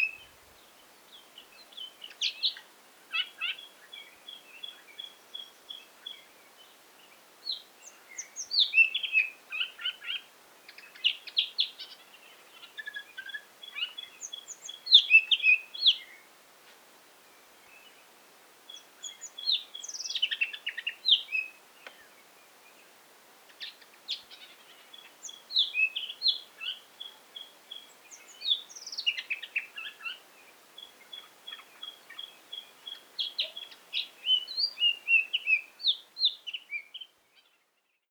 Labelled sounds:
Chestnut-vented Warbler (Curruca subcoerulea)
- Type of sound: imitation